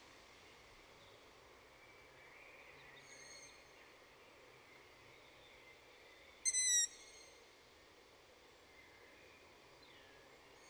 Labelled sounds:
Long-eared Owl (Asio otus)